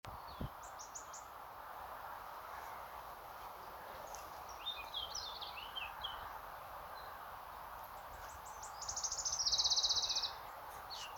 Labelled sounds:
Wood Warbler (Phylloscopus sibilatrix)
- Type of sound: song
- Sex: male
- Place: SIbbarp, Malmö, Malmö Municipality, Skåne län, Sweden
- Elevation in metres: 0
- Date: 2021-05-10 07:50